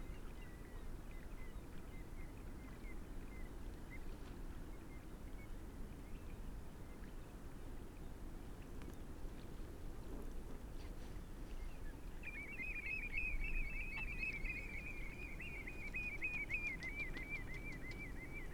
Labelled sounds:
Greylag Goose (Anser anser)
- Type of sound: call